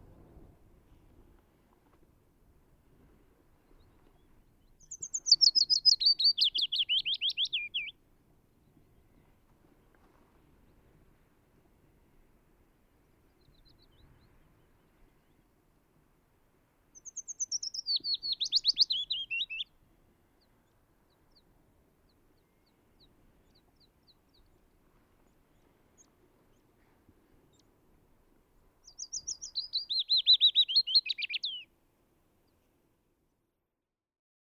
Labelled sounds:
Willow Warbler (Phylloscopus trochilus)
- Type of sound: song